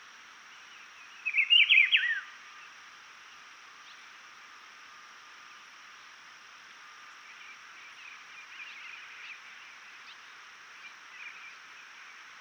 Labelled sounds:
Rufous-browed Peppershrike (Cyclarhis gujanensis)
- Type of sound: call